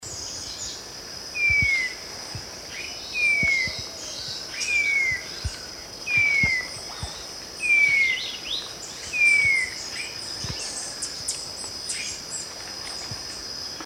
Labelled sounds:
Slaty-capped Shrike-Vireo (Vireolanius leucotis)
- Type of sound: song
- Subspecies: leucotis
- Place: Napo: 3 km NW Guagua Sumaco, Ecuador
- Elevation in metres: 1260
- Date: 2005-02-19